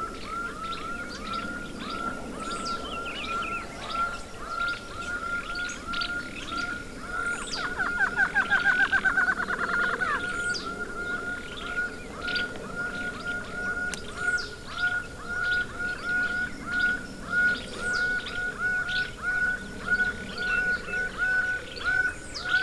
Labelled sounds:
Laughing Falcon (Herpetotheres cachinnans)